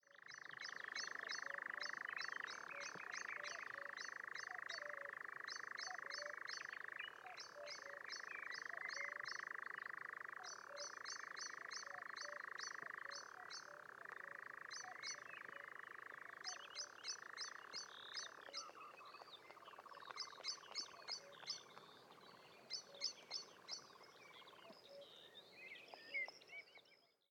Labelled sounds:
European Nightjar (Caprimulgus europaeus)
- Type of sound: song, wing clapping
- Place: Collet blanc, Ulldemolins, Priorat, Catalunya, Spain
- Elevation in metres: 750
- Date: 2020-05-26 22:30